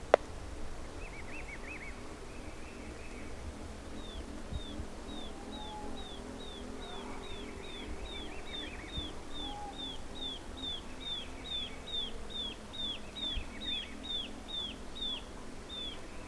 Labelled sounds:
Crescent-chested Puffbird (Malacoptila striata)
- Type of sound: song
- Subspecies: striata
- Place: Afonso Cláudio, Espírito Santo, Brazil
- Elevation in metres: 480
- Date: 2017-09-05 08:30